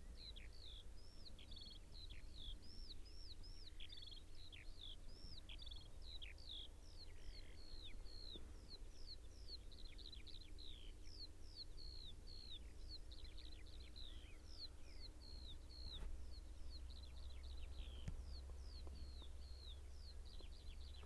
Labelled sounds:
Eurasian Skylark (Alauda arvensis)
- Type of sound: song